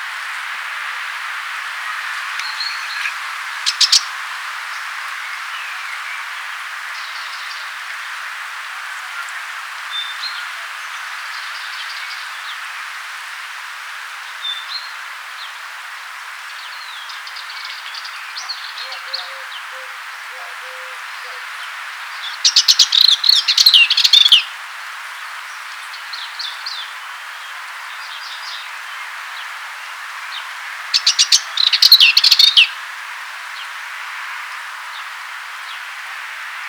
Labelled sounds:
Sardinian Warbler (Curruca melanocephala)